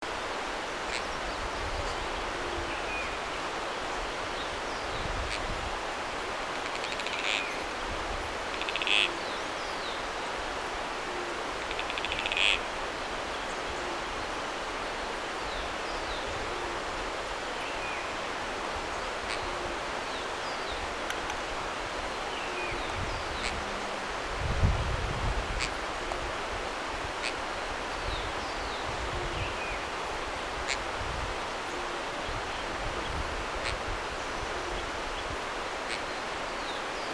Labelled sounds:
Chestnut-crested Cotinga (Ampelion rufaxilla)
- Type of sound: call, song
- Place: RNA Loro Orejiamarillo (above Jardin) (Yellow-eared Parrot Reserve), Colombia
- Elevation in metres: 2500
- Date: 2010-01-26 09:00
- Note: sounds like a few notes only but spectral view shows the last one is actually a trill